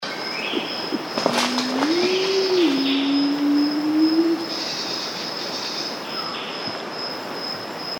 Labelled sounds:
Purple-tailed Imperial Pigeon (Ducula rufigaster)
- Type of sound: song
- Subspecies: rufigaster
- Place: Varirata National Park, National Capital District, Papua New Guinea
- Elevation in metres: 780
- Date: 2007-07-01 11:44